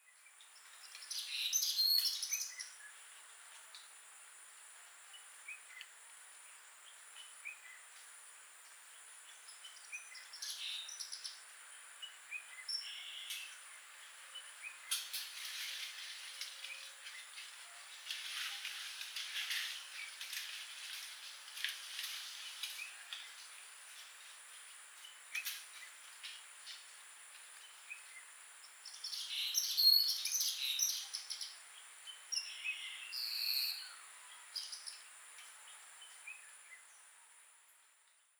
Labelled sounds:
Thick-billed Weaver (Amblyospiza albifrons)
- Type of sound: song
- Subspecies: unicolor
- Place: Diani Beach, Kwale County, Kenya
- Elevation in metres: 10
- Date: 2020-01-26 17:00